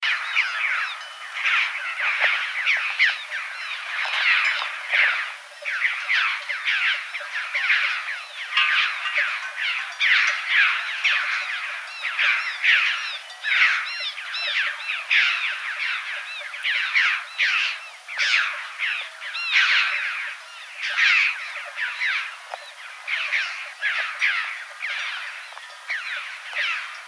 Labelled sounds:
Red-billed Chough (Pyrrhocorax pyrrhocorax)
- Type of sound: call
- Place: Berguedà (near Guardiola de Berguedà), Barcelona, Catalunya, Spain
- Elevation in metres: 2000
- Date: 2019-08-13 13:50